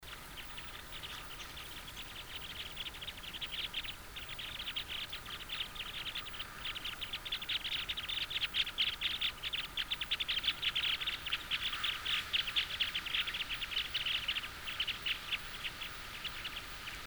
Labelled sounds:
Cassia Crossbill (Loxia sinesciuris)
- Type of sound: flight call
- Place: Upper Porcupine Springs Campground, Cassia Co., Idaho, United States
- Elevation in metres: 2110
- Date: 2009-09-13 8:20
- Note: Type 9